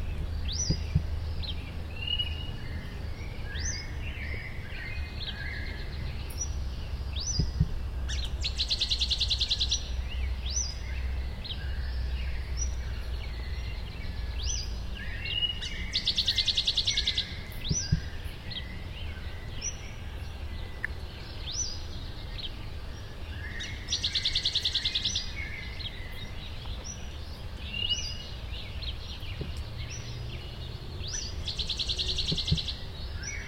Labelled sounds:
Canyon Towhee (Melozone fusca)
- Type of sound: song